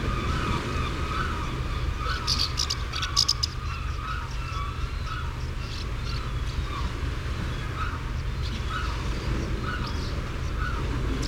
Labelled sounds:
Common House Martin (Delichon urbicum)